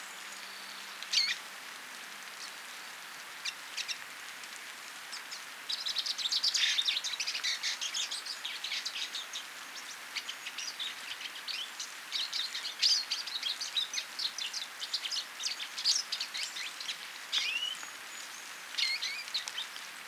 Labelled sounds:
Black-chinned Siskin (Spinus barbatus)